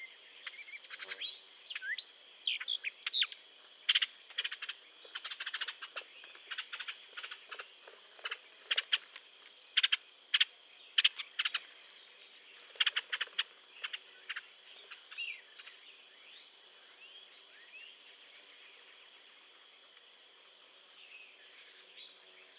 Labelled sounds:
Hooded Oriole (Icterus cucullatus)